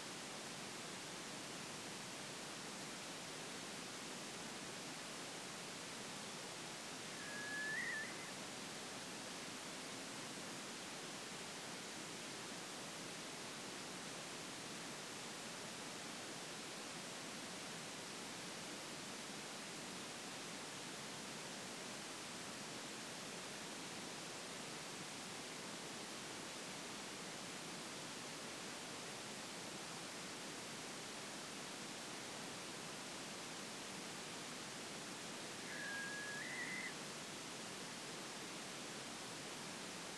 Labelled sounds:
Western Barn Owl (Tyto alba)
- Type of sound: nocturnal flight call